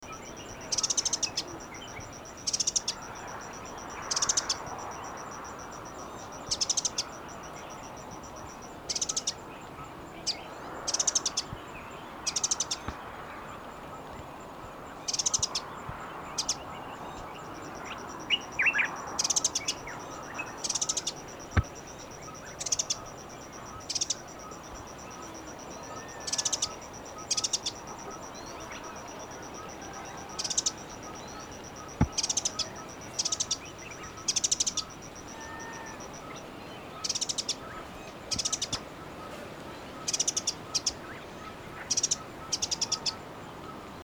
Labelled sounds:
Purple-banded Sunbird (Cinnyris bifasciatus)
- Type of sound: call
- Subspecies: microrhynchus
- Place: Samia Hills south, Busia County, Kenya
- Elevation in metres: 1300
- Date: 2020-03-03 08:30